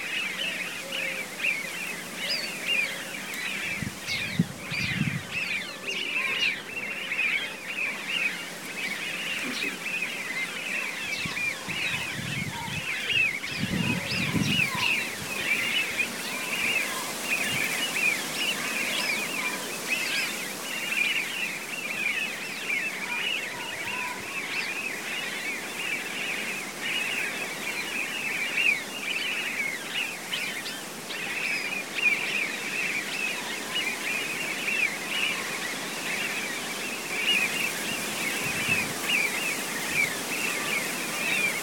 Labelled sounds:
Grey Hypocolius (Hypocolius ampelinus)
- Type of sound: call